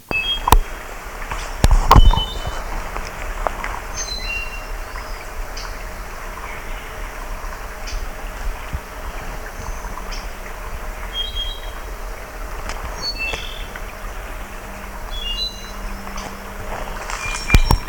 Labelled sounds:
Andean Solitaire (Myadestes ralloides)
- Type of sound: song
- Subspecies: plumbeiceps
- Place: Upper road, near Pinas, El Oro, Ecuador
- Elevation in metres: 1200
- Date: 1996-11-20